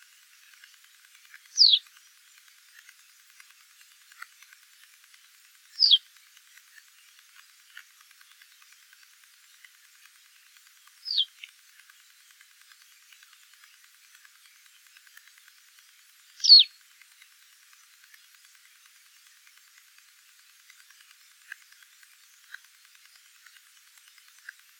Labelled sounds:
Long-billed Pipit (Anthus similis)
- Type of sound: call